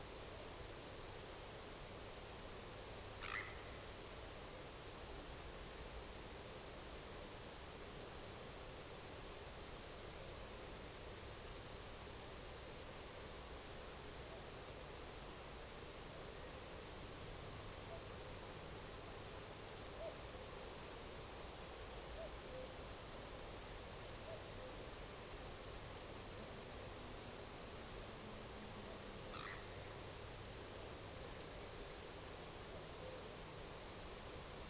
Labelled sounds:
Sandwich Tern (Thalasseus sandvicensis)
- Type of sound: flight call, nocturnal flight call
- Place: Tjele, Viborg Municipality, Central Denmark Region, Denmark
- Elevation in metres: 10
- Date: 2022-05-11 03:00